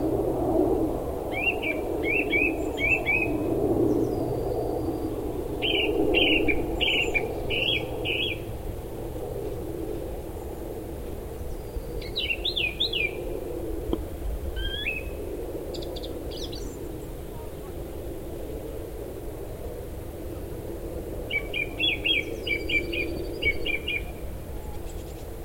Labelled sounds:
Song Thrush (Turdus philomelos)
- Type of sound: song